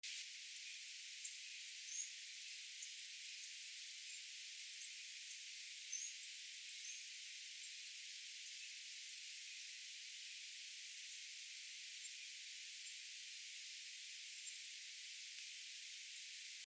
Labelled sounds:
Hawfinch (Coccothraustes coccothraustes)
- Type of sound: song
- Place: Siebentischwald, Augsburg, Bavarian Swabia, Bavaria, Germany
- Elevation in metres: 500
- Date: 2017-02-18 12:30